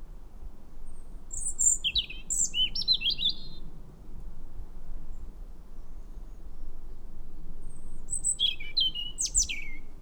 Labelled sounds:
European Robin (Erithacus rubecula)
- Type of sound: song
- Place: Comarca Vaqueira (near La Corcolina), Asturias, Principado de Asturias, Spain
- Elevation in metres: 800
- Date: 2023-05-03 11:00